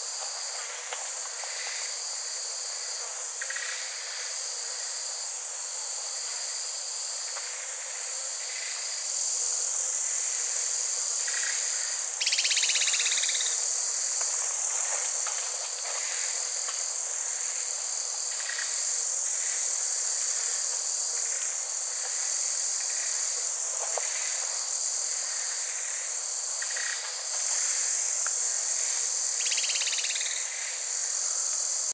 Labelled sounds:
Banded Antbird (Dichrozona cincta)
- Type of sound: call